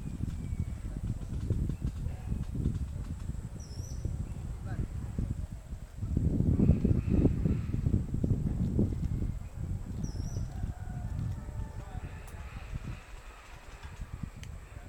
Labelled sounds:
Ochre-lored Flatbill (Tolmomyias flaviventris)
- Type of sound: call